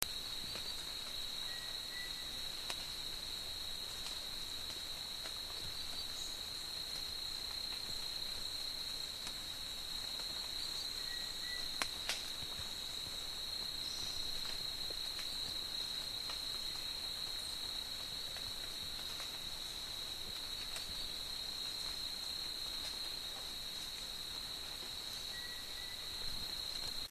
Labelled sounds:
Rufous-breasted Antthrush (Formicarius rufipectus)
- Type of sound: song
- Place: Honduras Alto, El Carmen, Serrania de los Yariguies, Colombia
- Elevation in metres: 1600